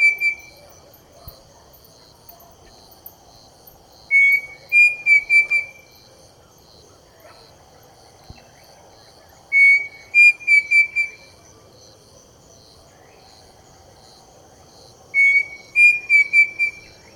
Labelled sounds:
Pavonine Cuckoo (Dromococcyx pavoninus)
- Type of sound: song